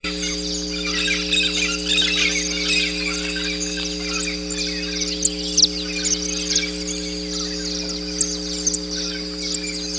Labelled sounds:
Red-spectacled Amazon (Amazona pretrei)
- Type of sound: flight call, song
- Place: Campo Belo do Sul, Santa Catarina, Brazil
- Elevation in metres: 900
- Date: 2012-02-05 05:34